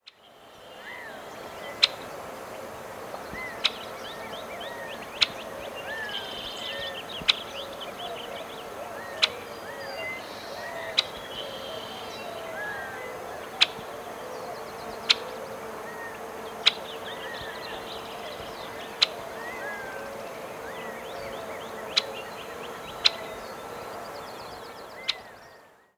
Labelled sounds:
Red-winged Blackbird (Agelaius phoeniceus)
- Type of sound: call
- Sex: male
- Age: adult
- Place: Near confluence of Salt & Verde Rivers, Maricopa County, Arizona, United States
- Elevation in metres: 400
- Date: 2009-05-05 06:35